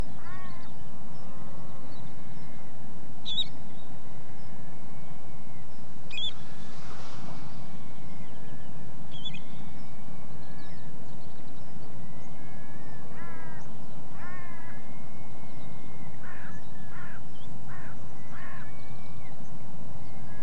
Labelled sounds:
American Golden Plover (Pluvialis dominica)
- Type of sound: flight call
- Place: Ballyvoge, Cork, County Cork, Ireland
- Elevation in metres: 50
- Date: 2021-10-12 07:30